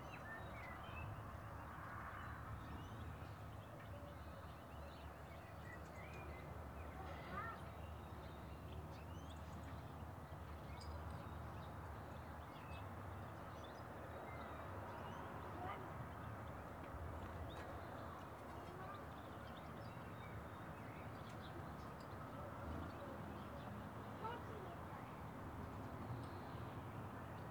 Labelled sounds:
Common Blackbird (Turdus merula)
- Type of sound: song